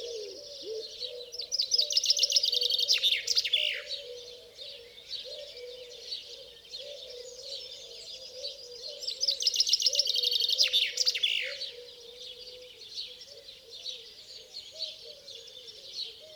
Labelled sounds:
Common Chaffinch (Fringilla coelebs)
- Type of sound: song